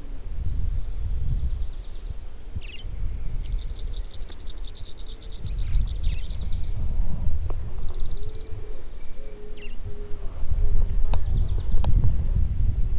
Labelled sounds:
Greater Yellow Finch (Sicalis auriventris)
- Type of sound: song